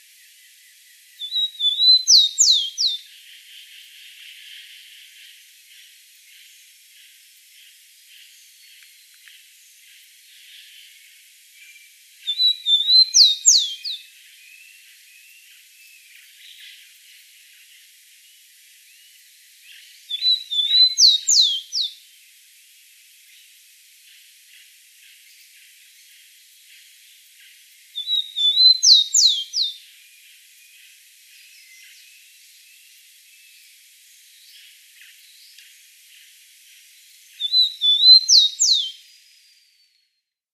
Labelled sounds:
Rufous-collared Sparrow (Zonotrichia capensis)
- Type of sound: song
- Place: Parque Estadual Intervales, SP, Brazil
- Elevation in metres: 800
- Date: 2016-09-11 06:30